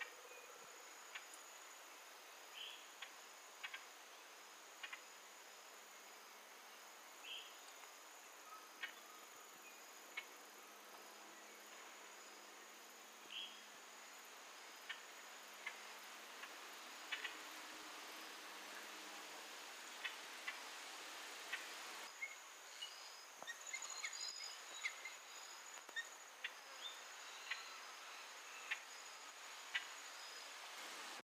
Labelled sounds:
Velvet-fronted Grackle (Lampropsar tanagrinus)
- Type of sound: call